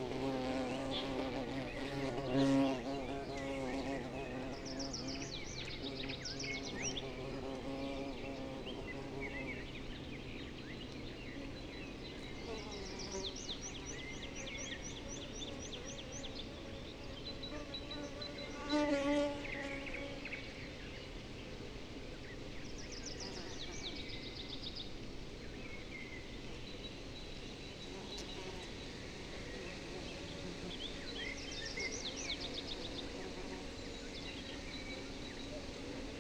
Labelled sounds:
Red-backed Shrike (Lanius collurio)
- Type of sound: song